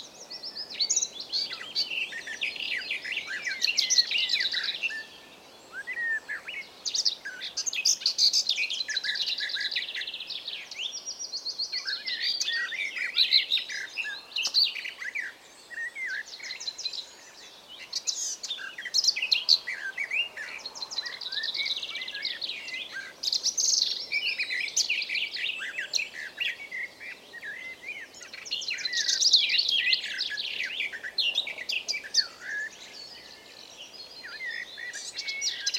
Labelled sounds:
Garden Warbler (Sylvia borin)
- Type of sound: song